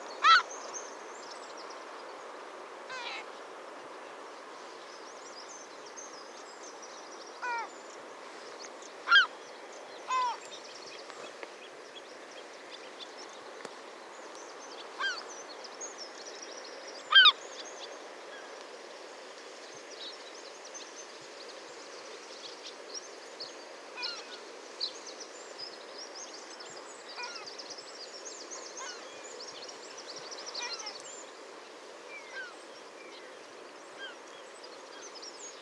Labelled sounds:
European Herring Gull (Larus argentatus)
- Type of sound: call, flight call
- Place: Ouessant, Finistère, Bretagne, France
- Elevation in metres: 20
- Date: 2020-08-16 09:00